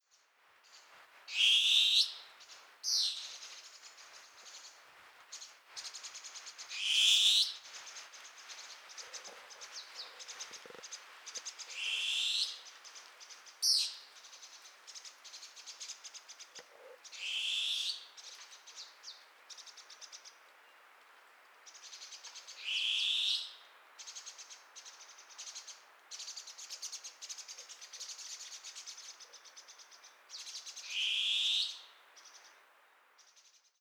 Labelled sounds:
Pacific Long-tailed Cuckoo (Urodynamis taitensis)
- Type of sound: call, song
- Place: Westland District, West Coast, New Zealand
- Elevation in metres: 950
- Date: 2018-10-22 00:00